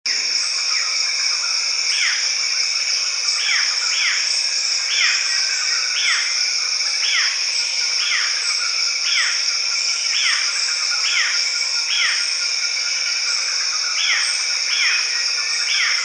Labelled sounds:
Sjöstedt's Greenbul (Baeopogon clamans)
- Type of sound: call
- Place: Rhoko Forest (Cercopan), Iko Esai, Cross River., Nigeria
- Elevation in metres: 150
- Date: 2015-04-06 07:20
- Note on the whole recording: Same location as XC241428 but 4 days later